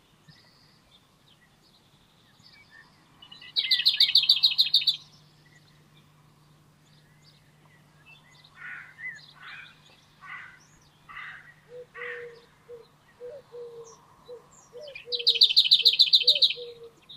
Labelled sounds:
Lesser Whitethroat (Curruca curruca)
- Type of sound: song